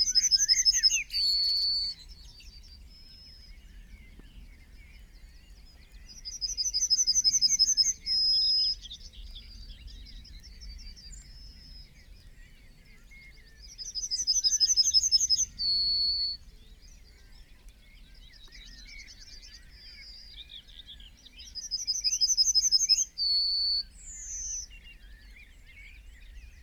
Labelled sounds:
Yellowhammer (Emberiza citrinella)
- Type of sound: song